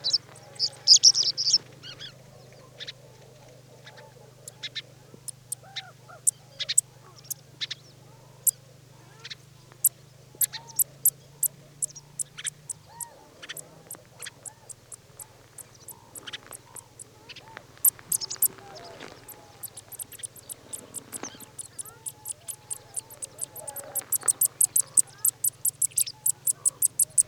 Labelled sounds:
Pere David's Snowfinch (Pyrgilauda davidiana)
- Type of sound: flight call
- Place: Tudevtei, Zavkhan, Mongolia
- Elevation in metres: 1700
- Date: 2022-09-07 08:00